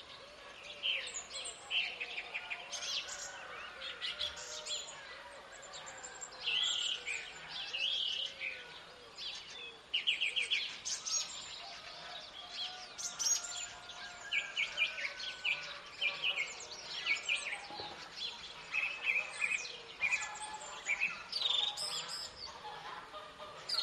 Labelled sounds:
Song Thrush (Turdus philomelos)
- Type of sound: song